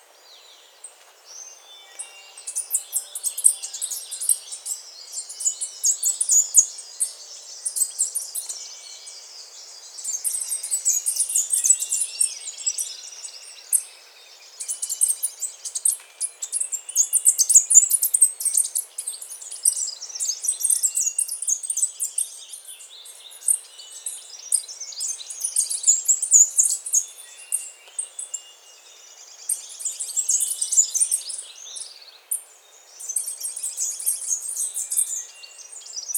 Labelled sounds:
Black-cheeked Warbler (Basileuterus melanogenys)
- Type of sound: song?